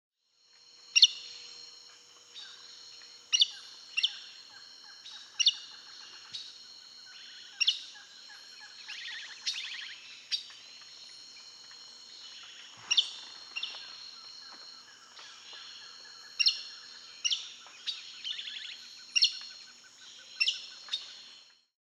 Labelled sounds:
Black-necked Aracari (Pteroglossus aracari)
- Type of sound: call
- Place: Colakreek, Para, Suriname
- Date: 2014-03-22 08:30